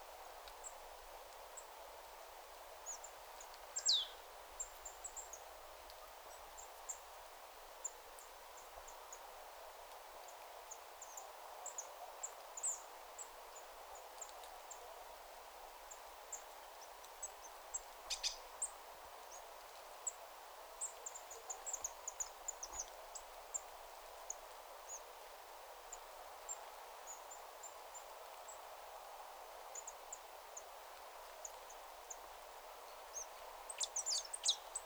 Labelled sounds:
Marsh Tit (Poecile palustris)
- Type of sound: call